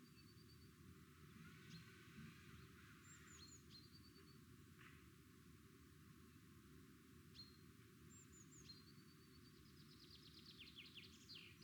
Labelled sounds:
Common Chaffinch (Fringilla coelebs)